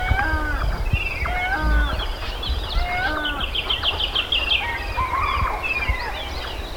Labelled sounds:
Indian Peafowl (Pavo cristatus)
- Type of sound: call
- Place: Royal Chitwan NP, Temple Tiger Lodge, Nepal
- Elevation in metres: 160
- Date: 1999-03-19